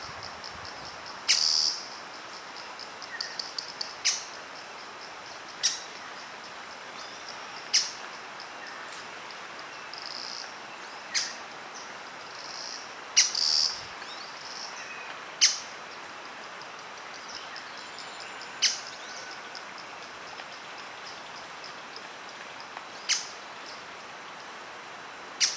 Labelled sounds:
Buff-browed Foliage-gleaner (Syndactyla rufosuperciliata)
- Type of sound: song
- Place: San Salvador de Jujuy, Doctor Manuel Belgrano, Jujuy, Argentina
- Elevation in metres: 1400
- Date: 2015-04-07 12:30